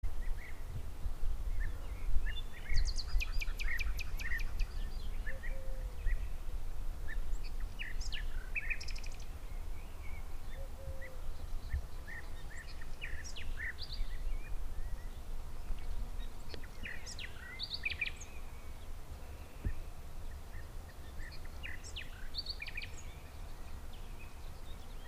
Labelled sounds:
European Bee-eater (Merops apiaster)
- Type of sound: flight call
- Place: lora del río, sevilla, andalucía, Spain
- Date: 2014-04-19
- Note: Mediterranean mixed forest with Olea Europaea, Pinus Pinea and Quercus Spp, with bush of Cistus Spp., Mirtus comunis and another species. Bosque mediterráneo de pinos, olivos y encinas mezclado con matorral de jara, mirto y otras especies